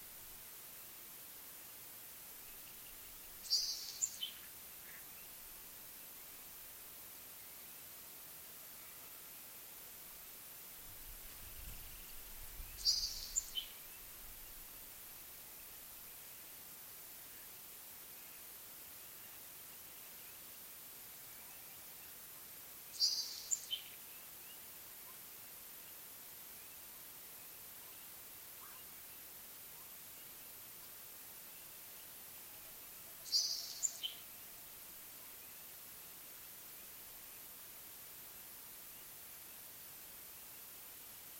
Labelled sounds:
Nelson's Sparrow (Ammospiza nelsoni)
- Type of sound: song